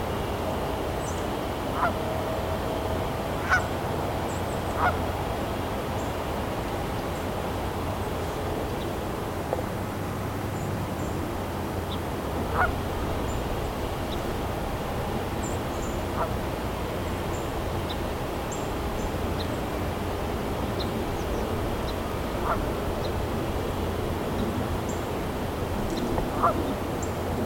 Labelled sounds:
Canada Goose (Branta canadensis)
- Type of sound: call
- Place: Hawk Rise Sanctuary (near Linden), Union County, New Jersey, United States
- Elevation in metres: 0
- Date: 2020-12-01 07:30